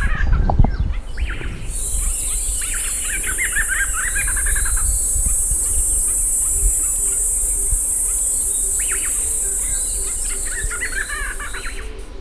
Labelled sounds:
Cameroon Greenbul (Arizelocichla montana)
- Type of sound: song